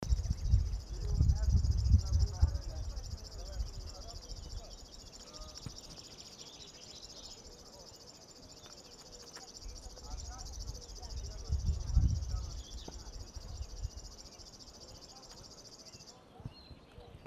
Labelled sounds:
Common Grasshopper Warbler (Locustella naevia)
- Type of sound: song
- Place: Tershakiv, Horodots'kyi district, Lviv Oblast, Ukraine
- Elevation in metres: 260
- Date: 2017-06-11 11:30